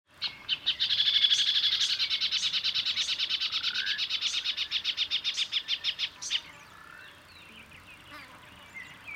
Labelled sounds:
Pringle's Puffback (Dryoscopus pringlii)
- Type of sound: call
- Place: Near Lembeni, Kilimanjaro, Tanzania
- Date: 2019-10-31 09:30